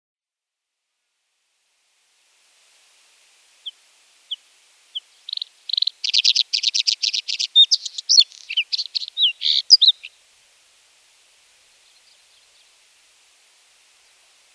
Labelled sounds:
Bluethroat (Luscinia svecica)
- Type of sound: song
- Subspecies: saturiator
- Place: Rachmanovskiy lake, Altai, Kazakhstan
- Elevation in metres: 2100
- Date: 2013-07-03 07:00